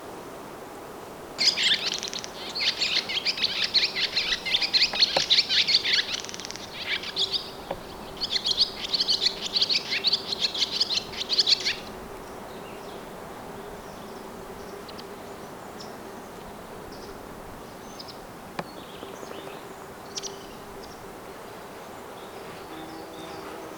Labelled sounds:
Barn Swallow (Hirundo rustica)
- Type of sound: call
- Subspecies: tytleri
- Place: Rechka Mishiha village at Baikal Ringing Station, Tankhoy, Irkutsk, Russian Federation
- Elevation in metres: 461
- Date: 2018-05-27 13:57